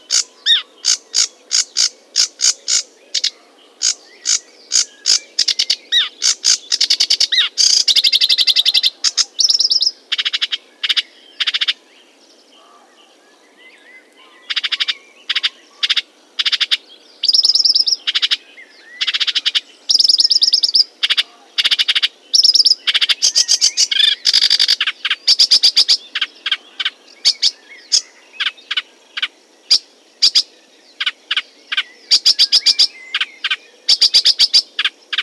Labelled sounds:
Sedge Warbler (Acrocephalus schoenobaenus)
- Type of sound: song